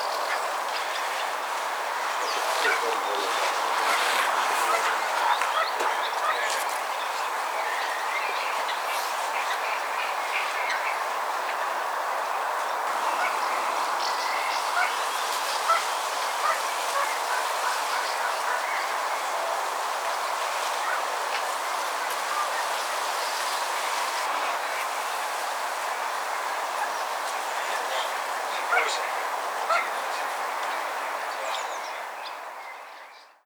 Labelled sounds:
Little Crake (Zapornia parva)
- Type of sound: song